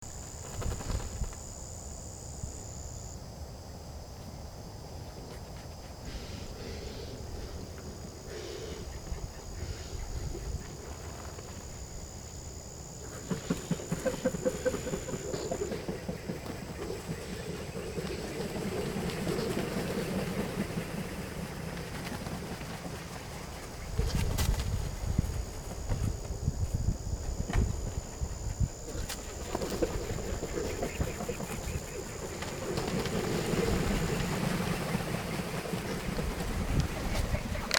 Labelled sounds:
Black Vulture (Coragyps atratus)
- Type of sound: alarm call
- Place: Vieja Carretera a Támara, Departamento de Francisco Morazán, Honduras
- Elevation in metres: 1500
- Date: 2017-10-21 07:30